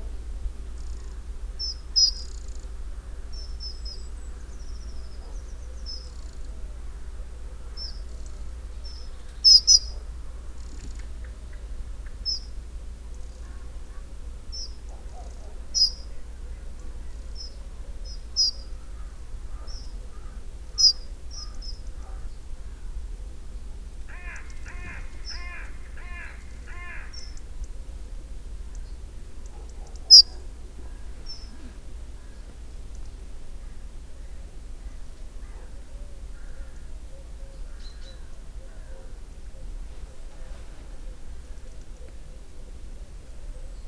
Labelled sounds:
Dunnock (Prunella modularis)
- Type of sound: call